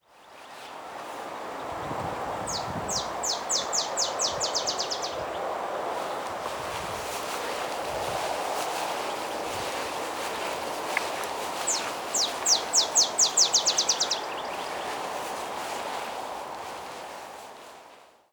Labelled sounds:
Olive Sparrow (Arremonops rufivirgatus)
- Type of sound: song
- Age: adult
- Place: Santa Ana National Wildlife Refuge, Texas, United States
- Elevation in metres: 30
- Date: 2022-02-23 7:39
- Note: natural vocialization